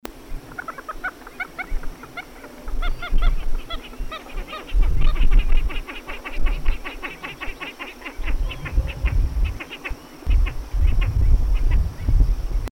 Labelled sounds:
Pied-billed Grebe (Podilymbus podiceps)
- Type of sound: song
- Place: Reservatório do Guarapiranga, São Paulo, SP, Brazil
- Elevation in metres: 750
- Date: 2010-09-17 10:00